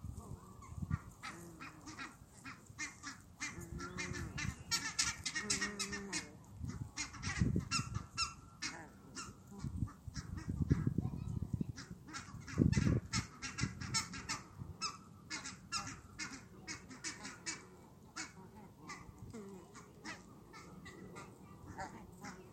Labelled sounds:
Barnacle Goose (Branta leucopsis)
- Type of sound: call